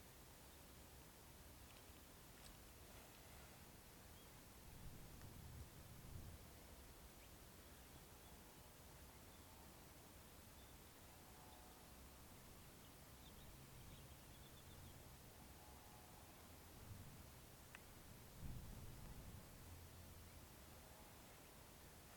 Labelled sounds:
Spotted Crake (Porzana porzana)
- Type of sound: song